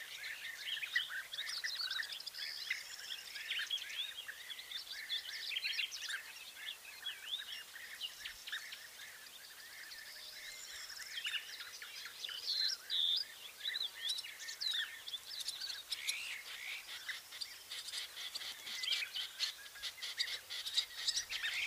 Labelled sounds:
European Bee-eater (Merops apiaster)